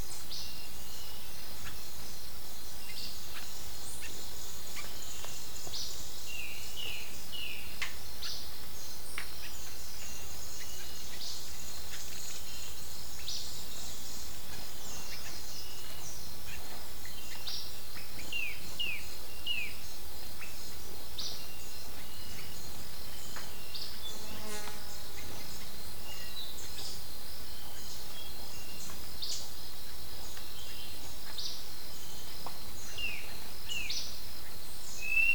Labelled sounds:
Blue-naped Chlorophonia (Chlorophonia cyanea)